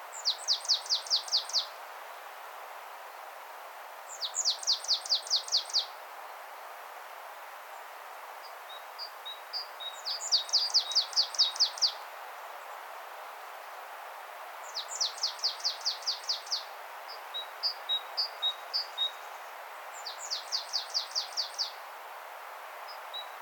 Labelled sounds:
Marsh Tit (Poecile palustris)
- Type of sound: song